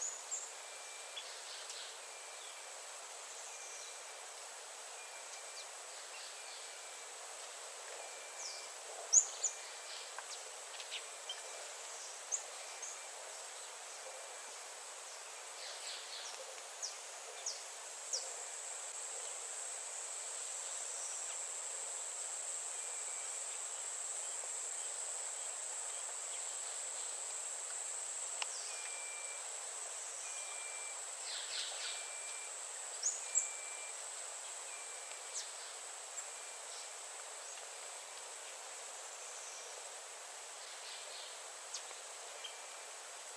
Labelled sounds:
Russet Antshrike (Thamnistes anabatinus)
- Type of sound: call